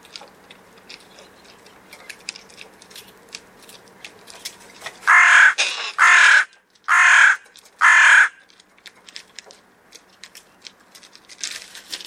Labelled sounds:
Hooded Crow (Corvus cornix)